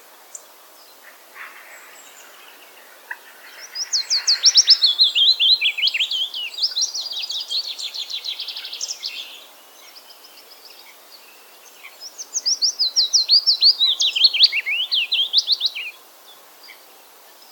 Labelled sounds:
Willow Warbler (Phylloscopus trochilus)
- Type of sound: song